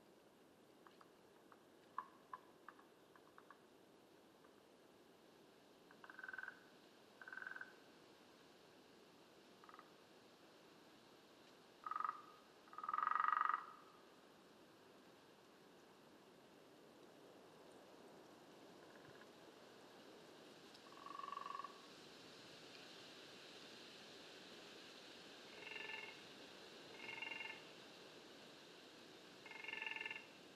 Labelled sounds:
Arizona Woodpecker (Leuconotopicus arizonae)
- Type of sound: drumming